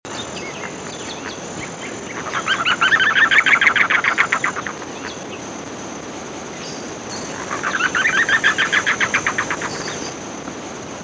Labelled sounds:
Chotoy Spinetail (Schoeniophylax phryganophilus)
- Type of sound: song
- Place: Passo do Lontra, Pantanal de Miranda, MS, Brazil
- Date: 2008-06-20